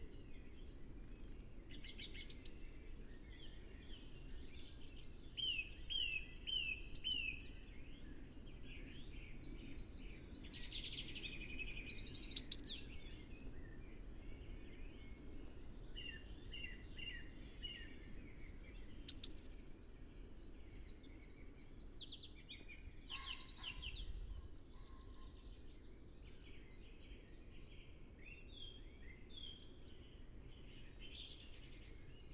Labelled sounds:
Eurasian Blue Tit (Cyanistes caeruleus)
- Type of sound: song